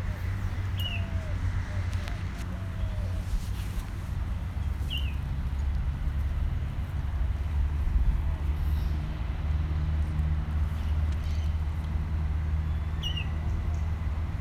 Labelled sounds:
Baltimore Oriole (Icterus galbula)
- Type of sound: call
- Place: San José, San José, Costa Rica
- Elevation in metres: 1100
- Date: 2023-04-02 07:30